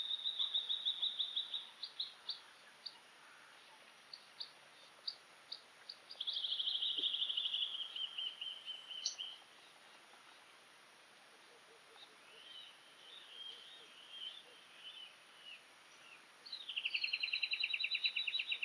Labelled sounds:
Western Rock Nuthatch (Sitta neumayer)